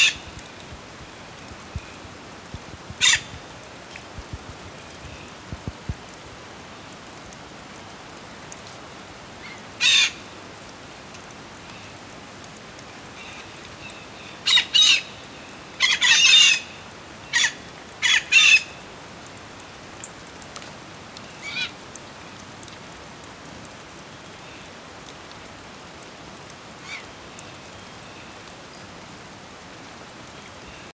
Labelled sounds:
Golden-plumed Parakeet (Leptosittaca branickii)
- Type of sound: call